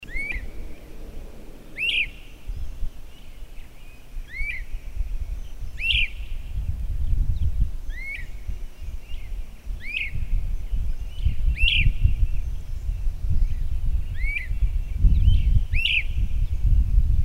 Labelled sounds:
Great Crested Flycatcher (Myiarchus crinitus)
- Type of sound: song
- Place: Talladega National Forest, Munford, Alabama, United States
- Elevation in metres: 75
- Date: 2009-05-10
- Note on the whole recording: Two birds singing their dawn song